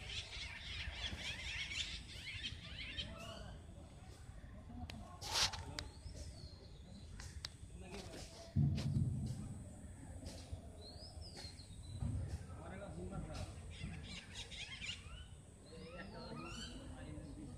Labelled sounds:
Large Cuckooshrike (Coracina macei)
- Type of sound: call